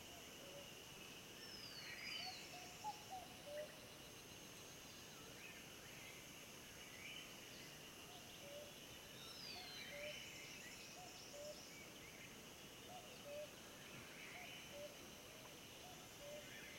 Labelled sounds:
Common Cuckoo (Cuculus canorus)
- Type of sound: call
- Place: Dzuleke, Kohima, Nagaland, India
- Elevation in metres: 1900
- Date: 2016-05-23 07:20